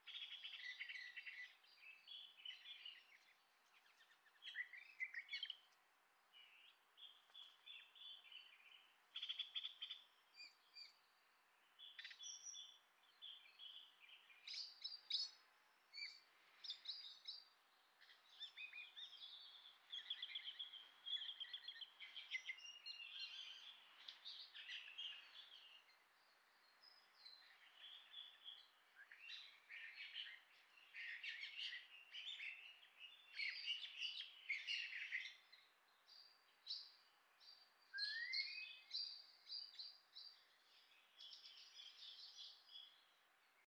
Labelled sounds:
Chinese Blackbird (Turdus mandarinus)
- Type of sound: song